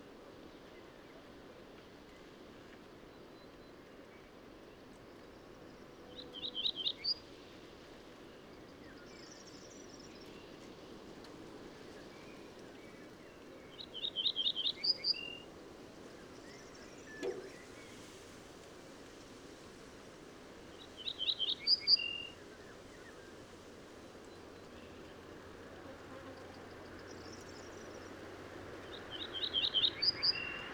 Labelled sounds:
Ortolan Bunting (Emberiza hortulana)
- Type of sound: song